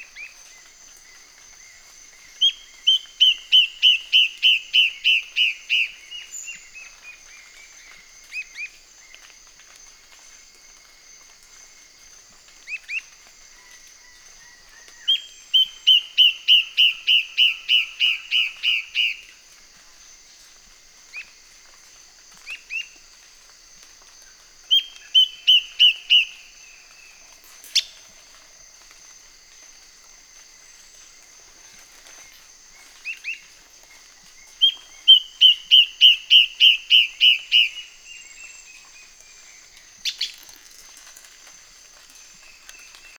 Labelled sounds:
Yellow-browed Antbird (Hypocnemis hypoxantha)